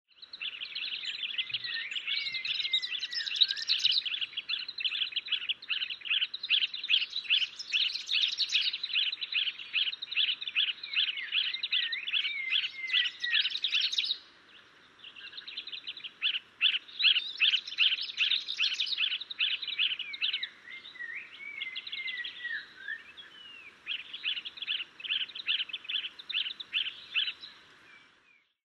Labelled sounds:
Yellow-breasted Apalis (Apalis flavida)
- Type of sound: song
- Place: Kurisa Moya, Tzaneen, Limpopo, South Africa
- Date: 2013-02-05 16:00